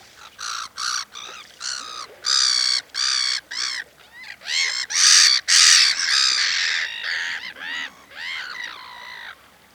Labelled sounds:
Black-headed Gull (Chroicocephalus ridibundus)
- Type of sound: call
- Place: Landkreis Vorpommern-Greifswald (near Neuenkirchen), Mecklenburg-Vorpommern, Germany
- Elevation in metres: 0
- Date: 2020-12-13 15:00
- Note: 2 Ind. swimming and foraging near water's edge in about 25m distance; some water noise; Tascam DR-100MkIII + 40cm Parabola; Wav: 48kHz, 16 bit, about 1 min; MP3: 48kHz, 320kBps, 10s, no filters